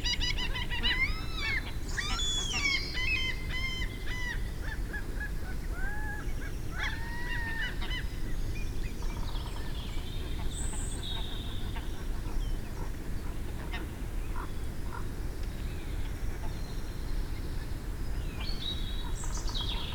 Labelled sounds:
Greylag Goose (Anser anser)
- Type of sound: call